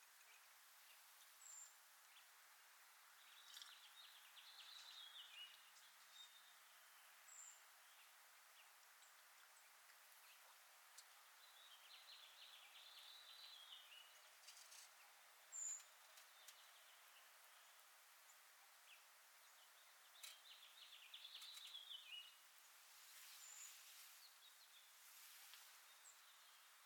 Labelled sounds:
Brown Creeper (Certhia americana)
- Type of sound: call
- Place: Fort Collins, Larimer County, Colorado, United States
- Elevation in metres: 1600
- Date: 2016-03-10 09:30
- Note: Moving through tall trees of riparian strip along an irrigation canal (dormant) in a residential neighborhood. Recording high-pass filtered for clarity